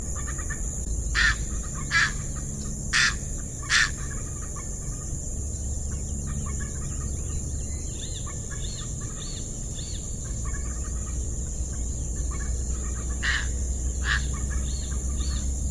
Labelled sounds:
Little Blue Heron (Egretta caerulea)
- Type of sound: call
- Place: Cosoleacaque, Veracruz, Mexico
- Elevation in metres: 10
- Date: 2016-08-18 08:00